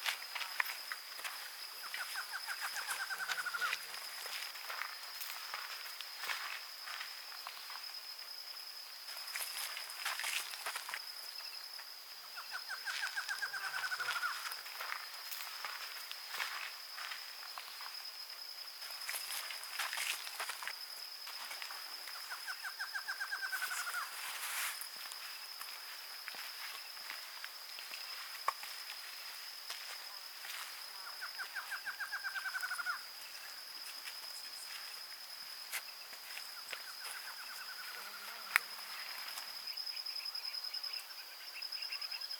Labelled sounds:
Barred Antshrike (Thamnophilus doliatus)
- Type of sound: call